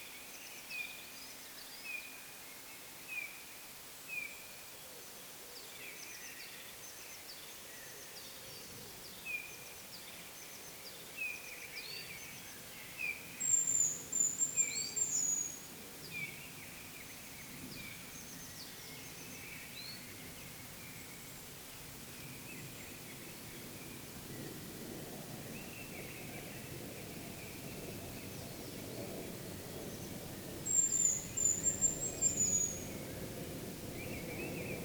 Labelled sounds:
Hazel Grouse (Tetrastes bonasia)
- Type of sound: song